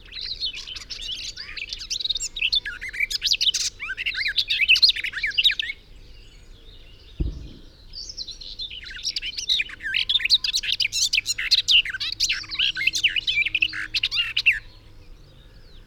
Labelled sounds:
Garden Warbler (Sylvia borin)
- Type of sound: song